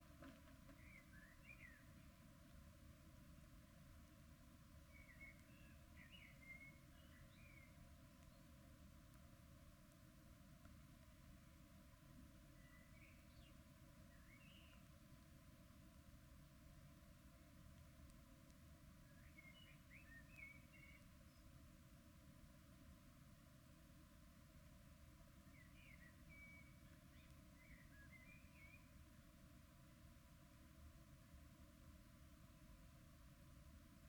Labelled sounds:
Common Blackbird (Turdus merula)
- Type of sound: dawn song
- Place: diedorf, kursana..domizil..'haus vinzenz'/schwaben, bayern, Germany
- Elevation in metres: 500
- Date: 2023-03-18